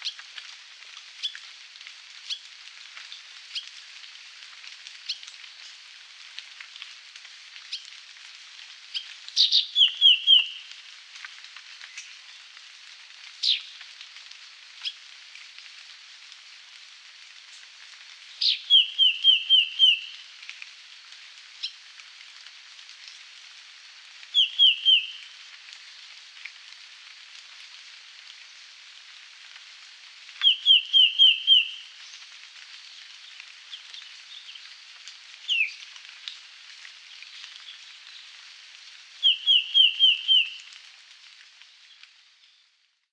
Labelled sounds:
Sultan Tit (Melanochlora sultanea)